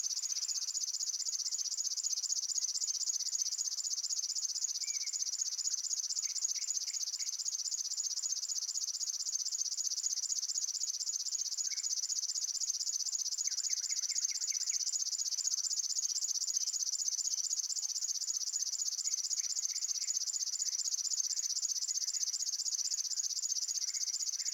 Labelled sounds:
River Warbler (Locustella fluviatilis)
- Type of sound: song
- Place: Gmina Jeziorzany (near Przytoczno), Powiat lubartowski, Lubelskie, Poland
- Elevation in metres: 130
- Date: 2021-05-21 22:25
- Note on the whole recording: fish pound